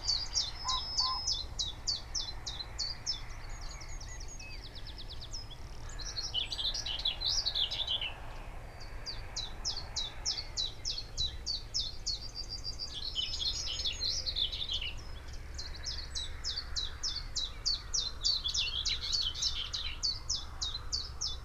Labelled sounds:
Common Chiffchaff (Phylloscopus collybita)